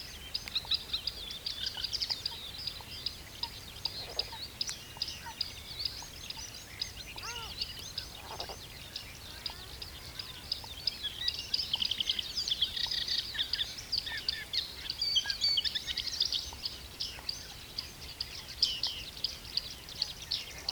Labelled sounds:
Bearded Reedling (Panurus biarmicus)